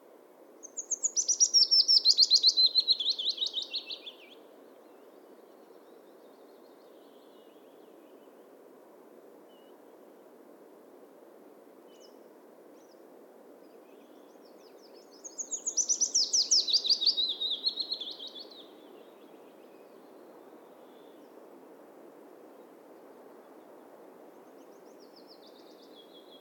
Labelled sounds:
Willow Warbler (Phylloscopus trochilus)
- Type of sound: song